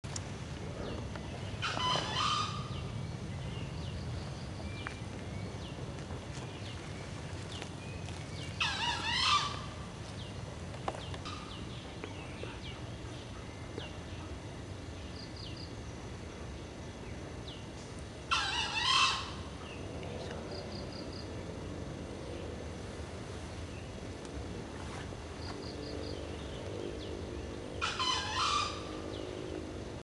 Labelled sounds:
Green Junglefowl (Gallus varius)
- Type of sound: song
- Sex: male
- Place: Tinjomoyo, Kota Semarang, Jawa Tengah, Indonesia
- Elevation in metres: 50
- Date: 2007-01-31 08:30